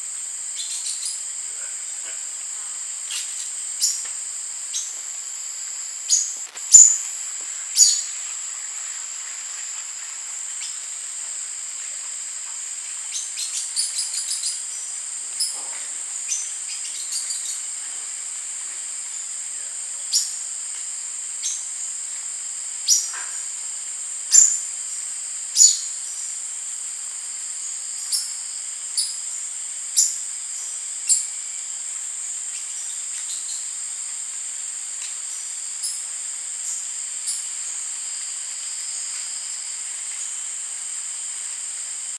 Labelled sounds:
Yellow-olive Flatbill (Tolmomyias sulphurescens)